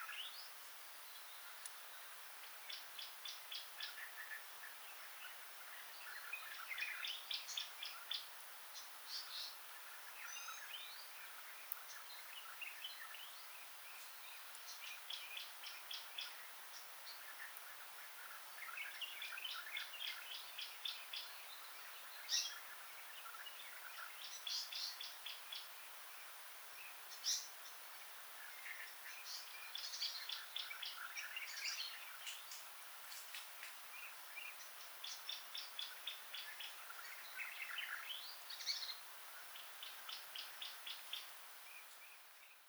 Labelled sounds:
Red-bellied Paradise Flycatcher (Terpsiphone rufiventer)
- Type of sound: song
- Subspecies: rufiventer
- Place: Forêt de Diembéring, Oussouye, Casamance, Senegal
- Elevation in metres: 20
- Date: 2017-03-06 08:00